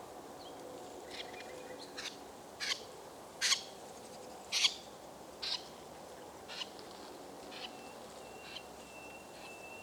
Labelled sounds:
Common Snipe (Gallinago gallinago)
- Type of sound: nocturnal flight call
- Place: Arrondissement de Montbard (near Époisses), Côte-d'Or, Bourgogne-Franche-Comté, France
- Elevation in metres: 240
- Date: 2023-04-23 04:27